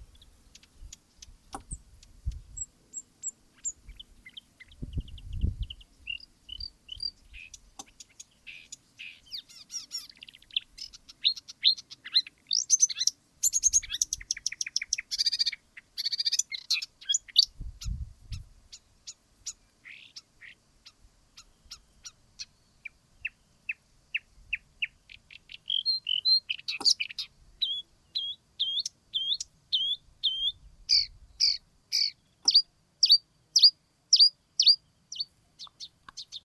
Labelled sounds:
Marsh Warbler (Acrocephalus palustris)
- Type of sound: song